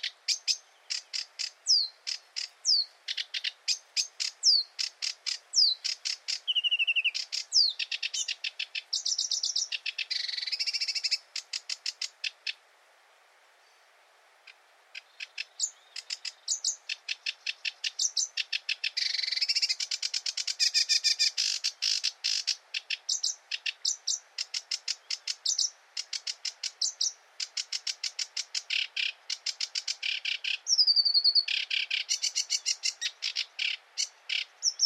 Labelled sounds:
Sedge Warbler (Acrocephalus schoenobaenus)
- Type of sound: song